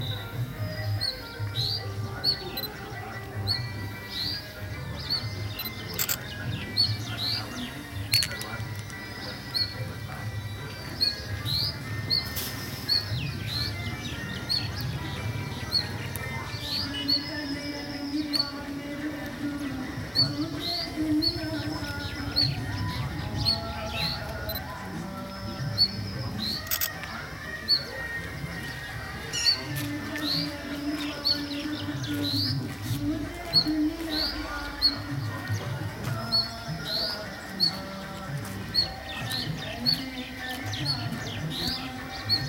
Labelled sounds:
Grey Bush Chat (Saxicola ferreus)
- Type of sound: alarm call
- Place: Gair Banelia, Nainital, Uttarakhand, India
- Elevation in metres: 1400
- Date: 2018-10-17 07:30
- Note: Alarm call of a female. The bird was on a power line, strutting and flipping its tail up and down, watching me film it, calling persistently